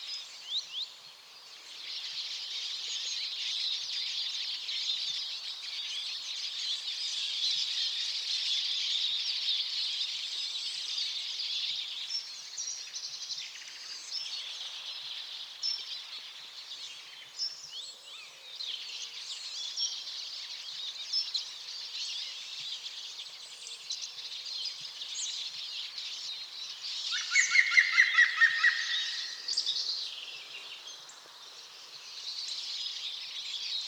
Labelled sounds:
Lesser Redpoll (Acanthis cabaret)